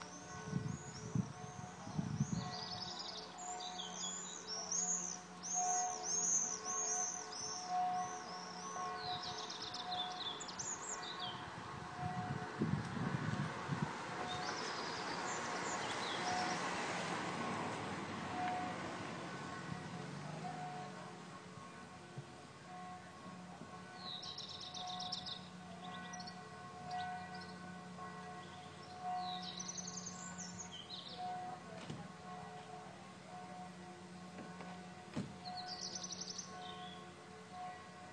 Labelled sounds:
Common Redstart (Phoenicurus phoenicurus)
- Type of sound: aberrant, song
- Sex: male
- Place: Ziefen, Liestal, Basel-Landschaft, Switzerland
- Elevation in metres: 420
- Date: 2014-05-03 14:30